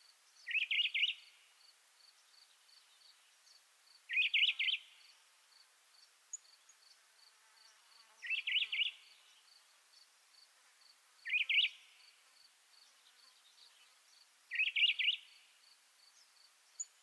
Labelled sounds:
Crissal Thrasher (Toxostoma crissale)
- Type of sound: call